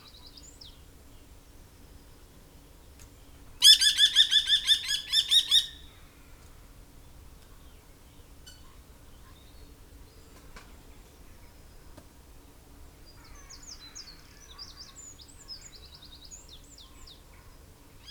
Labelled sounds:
Common Kestrel (Falco tinnunculus)
- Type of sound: alarm call, call
- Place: Ryedale District (near Helperthorpe), North Yorkshire, England, United Kingdom
- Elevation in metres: 70
- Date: 2017-03-24 05:48
- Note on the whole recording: Kestrel call ... not filtered ... open lavalier mics clipped to hedgerow ... edited from a much longer unattended recording close to a little owls nest ... background noise ... big love for all the help